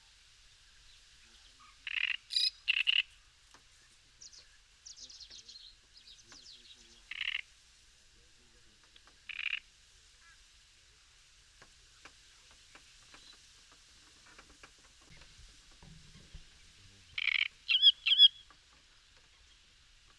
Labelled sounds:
Great Reed Warbler (Acrocephalus arundinaceus)
- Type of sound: song